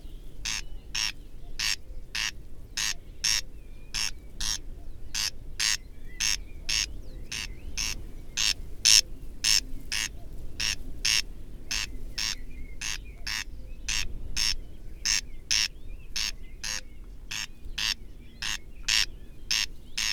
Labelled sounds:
Corn Crake (Crex crex)
- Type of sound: song